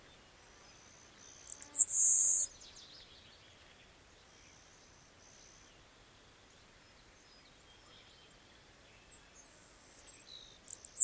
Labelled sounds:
LeConte's Sparrow (Ammospiza leconteii)
- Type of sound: song
- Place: Foam Lake No. 276 (near Margo), Division No. 10, Saskatchewan, Canada
- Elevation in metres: 550
- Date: 2014-06-13 08:56
- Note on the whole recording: LCSP singing from shrub about 7 meters away from microphone. Recorded with Sennheiser ME66/K6 and Olympus LS-14. Modifications: HPF 800